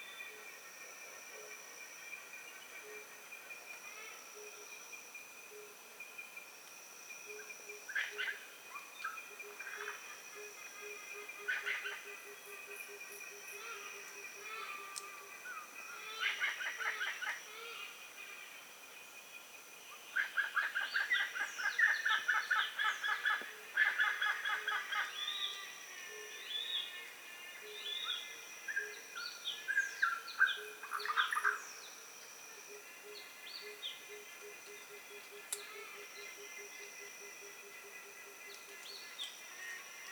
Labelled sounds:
Yellow-casqued Hornbill (Ceratogymna elata)